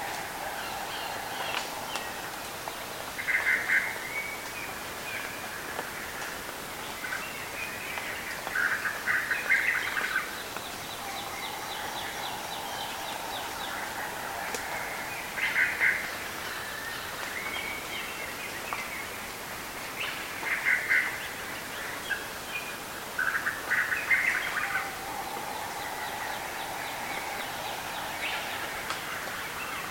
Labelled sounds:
Little Greenbul (Eurillas virens)
- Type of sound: song